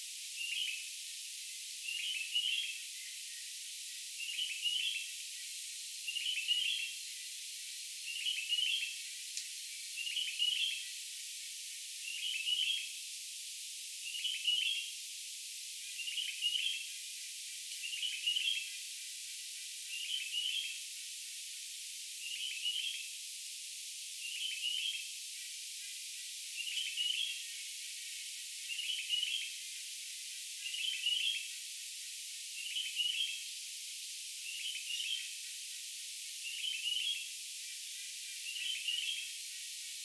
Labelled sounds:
Dapple-throat (Arcanator orostruthus)
- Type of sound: song